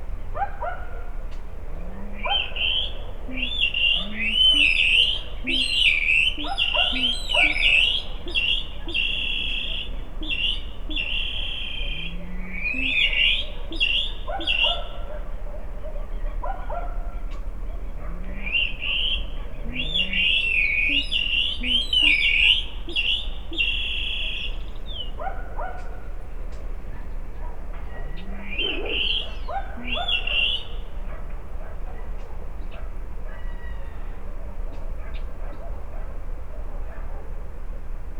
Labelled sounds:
Plumbeous Rail (Pardirallus sanguinolentus)
- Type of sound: song